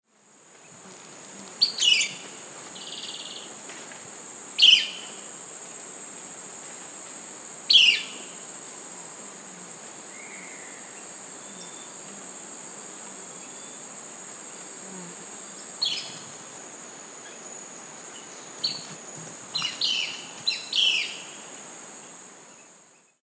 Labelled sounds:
Spotted Woodcreeper (Xiphorhynchus erythropygius)
- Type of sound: call
- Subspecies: aequatorialis
- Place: Esmeraldas: Agua Blanca, Río Chimbagal, Ecuador
- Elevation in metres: 90
- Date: 2001-05-23